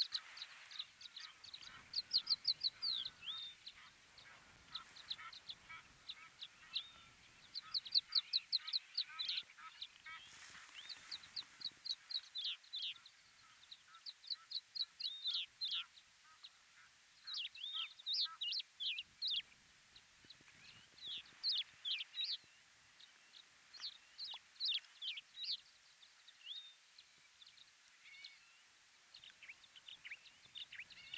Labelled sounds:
Red-capped Lark (Calandrella cinerea)